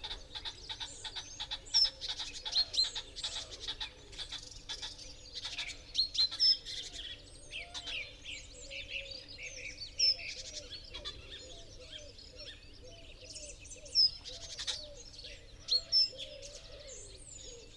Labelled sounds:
Eurasian Blue Tit (Cyanistes caeruleus)
- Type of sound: call